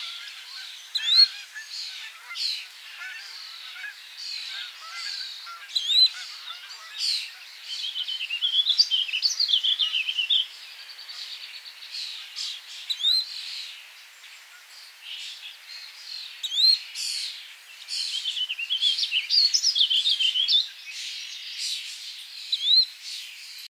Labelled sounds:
Yellow-bellied Flycatcher (Empidonax flaviventris)
- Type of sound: call